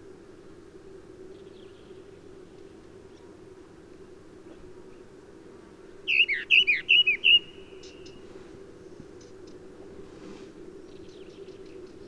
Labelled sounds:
Western Orphean Warbler (Curruca hortensis)
- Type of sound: song